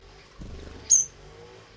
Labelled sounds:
Yellow-browed Warbler (Phylloscopus inornatus)
- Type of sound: flight call
- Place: Straumsbukta SNI, Norway
- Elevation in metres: 10
- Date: 2013-09-22 10:00
- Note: Bird released after being ringed/banded, calling in flight